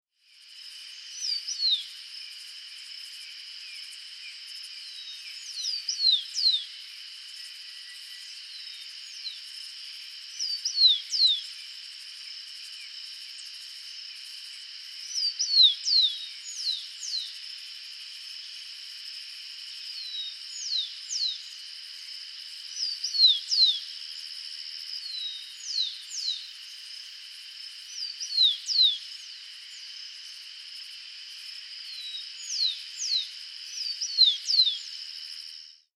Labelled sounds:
Rufous-collared Sparrow (Zonotrichia capensis)
- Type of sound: song
- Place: area around Kiri lodge near Tapantí NP, Cartago, Costa Rica
- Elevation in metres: 1200
- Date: 2010-03-15 17:50